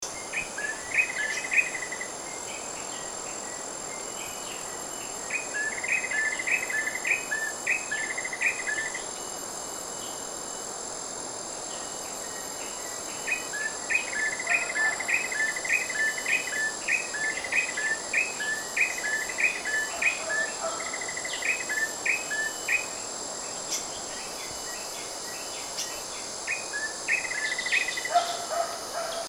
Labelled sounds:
Rufous-tailed Tailorbird (Orthotomus sericeus)
- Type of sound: response to playback
- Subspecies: hesperius
- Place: Malaysia Perak; Bukit Kinta, Sungai Pacat, Malaysia
- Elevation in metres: 150
- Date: 2009-11-23 08:40